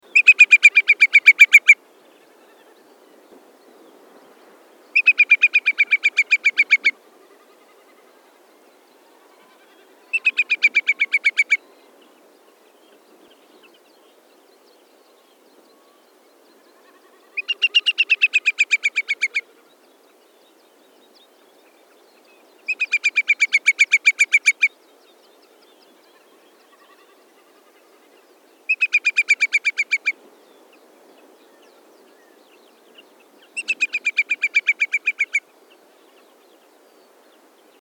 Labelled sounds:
Eurasian Whimbrel (Numenius phaeopus)
- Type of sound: call
- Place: Shetland, United Kingdom
- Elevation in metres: 100
- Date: 2010-07-13